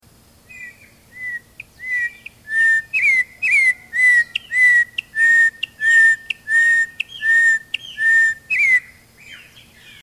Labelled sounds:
Campo Troupial (Icterus jamacaii)
- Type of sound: song
- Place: Lençóis, Bahia, Brazil
- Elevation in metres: 460
- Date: 2005-09-17 5:23